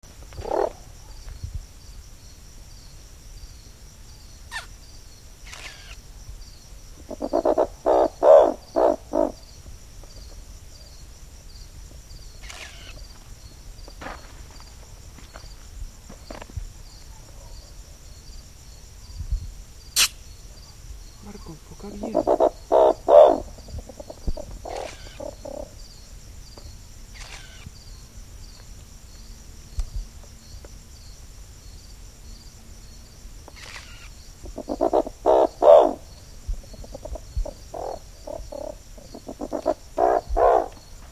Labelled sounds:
Chaco Owl (Strix chacoensis)
- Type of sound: call, song
- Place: San José de las Salinas, Córdoba, Argentina
- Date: 1997-09-19 21:00
- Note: A pair. A fairly long time after playback. Near town, along the road to the saltflats